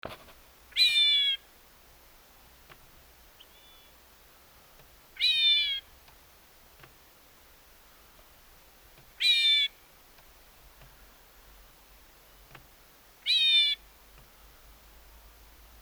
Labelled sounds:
Cape Longclaw (Macronyx capensis)
- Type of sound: call
- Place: Gryskop, near Jagersfontein rd, Bloemfontein, Free State, South Africa
- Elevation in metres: 1400
- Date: 2019-04-18 09:00